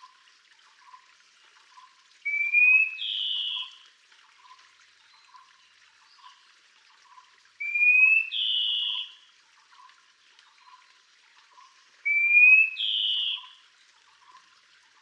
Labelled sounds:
Marbled Wren-Babbler (Turdinus marmoratus)
- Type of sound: song